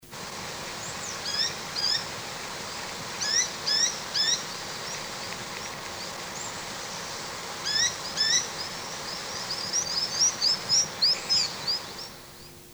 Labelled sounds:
Rufous Spinetail (Synallaxis unirufa)
- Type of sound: song
- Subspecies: ochrogaster
- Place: Huánuco: Carpish Tunnel, Peru
- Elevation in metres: 2760
- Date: 1983-08-05